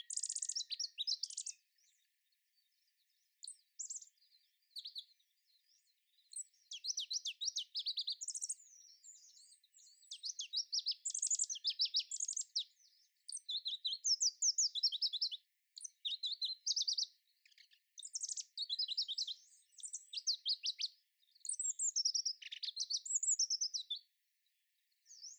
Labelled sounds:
Pallas's Leaf Warbler (Phylloscopus proregulus)
- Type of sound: song